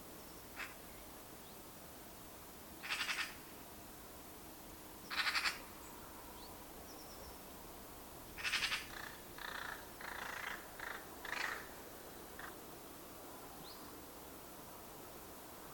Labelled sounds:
Eurasian Magpie (Pica pica)
- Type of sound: call
- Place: Gâvres, Morbihan, Bretagne, France
- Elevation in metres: 0
- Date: 2020-10-14 10:30